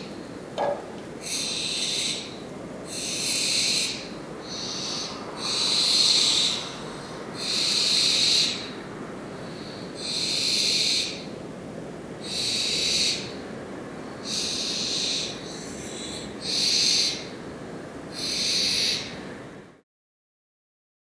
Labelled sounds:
Western Barn Owl (Tyto alba)